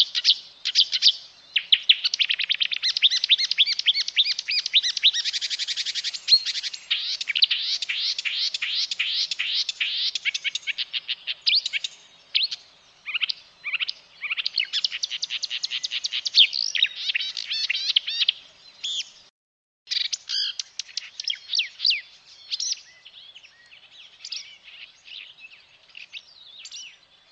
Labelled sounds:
Marsh Warbler (Acrocephalus palustris)
- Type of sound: song